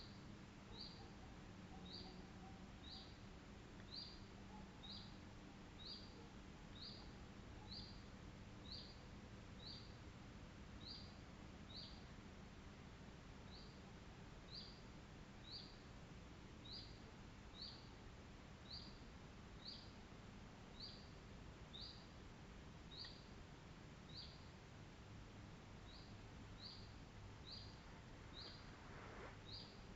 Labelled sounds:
Common Chiffchaff (Phylloscopus collybita)
- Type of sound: call